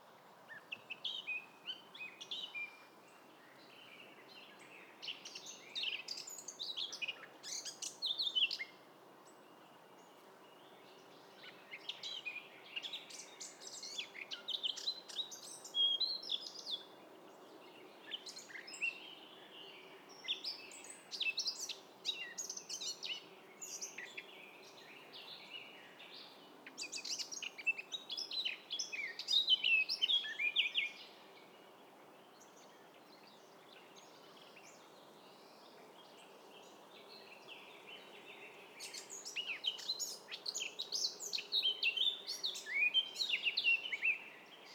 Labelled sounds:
Eurasian Blackcap (Sylvia atricapilla)
- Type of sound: song
- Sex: male
- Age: adult
- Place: Brumunddal, Langodden, Furnesfjorden, Norway
- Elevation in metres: 120
- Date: 2023-07-21 10:26
- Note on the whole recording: Recorded in a hotspot area with many blackcaps and other species, making their singing more advanced and varied